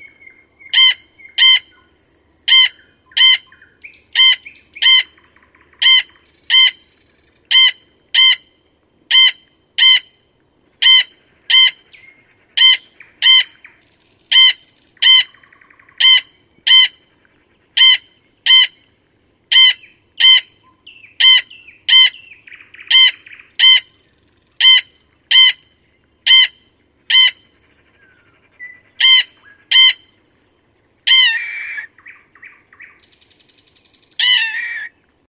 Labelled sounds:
Corn Crake (Crex crex)